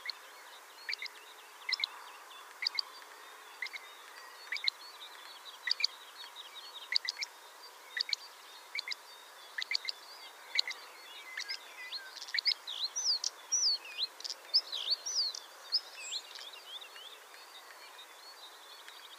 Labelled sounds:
Great Grey Shrike (Lanius excubitor)
- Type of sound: song